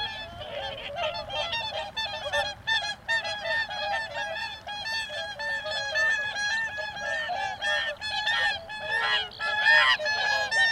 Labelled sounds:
Whooper Swan (Cygnus cygnus)